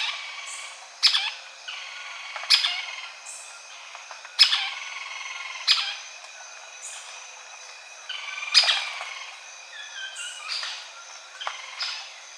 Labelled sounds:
Olive-backed Foliage-gleaner (Automolus infuscatus)
- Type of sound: song